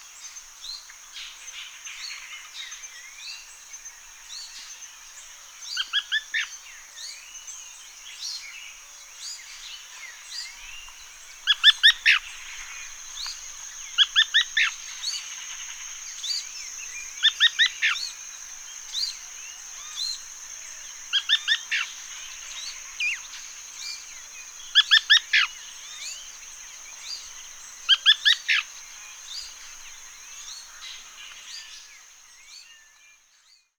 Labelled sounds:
Rufous-breasted Spinetail (Synallaxis erythrothorax)